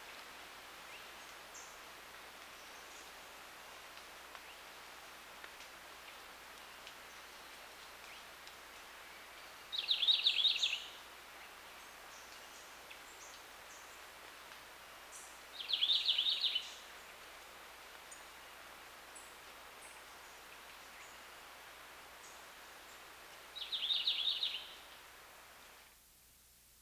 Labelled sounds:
Rufous-naped Greenlet (Pachysylvia semibrunnea)
- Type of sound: song